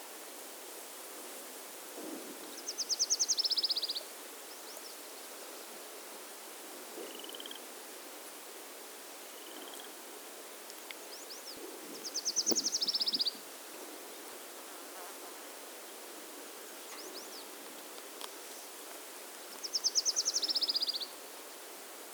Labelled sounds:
Wilson's Warbler (Cardellina pusilla)
- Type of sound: song
- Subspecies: pusilla
- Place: Wood Buffalo (near Fort McMurray), Division No. 16, Alberta, Canada
- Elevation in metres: 281
- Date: 2017-05-21 12:35